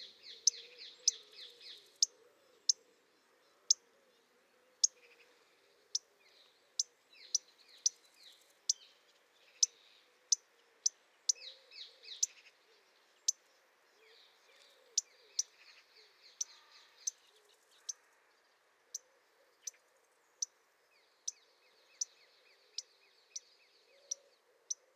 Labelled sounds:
Common Grasshopper Warbler (Locustella naevia)